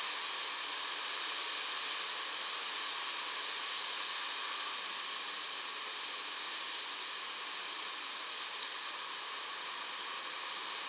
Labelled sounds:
Common Reed Bunting (Emberiza schoeniclus)
- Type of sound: flight call, nocturnal flight call
- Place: Premià de Mar, Spain
- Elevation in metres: 0
- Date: 2023-11-01 07:00